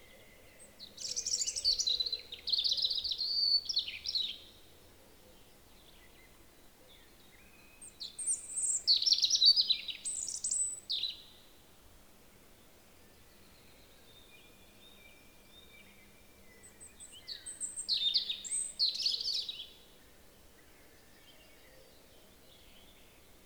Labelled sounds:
European Robin (Erithacus rubecula)
- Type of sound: song